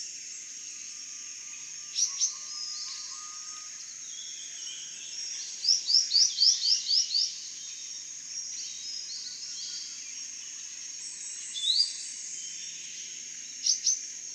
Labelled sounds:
Olive-backed Sunbird (Cinnyris jugularis)
- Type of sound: song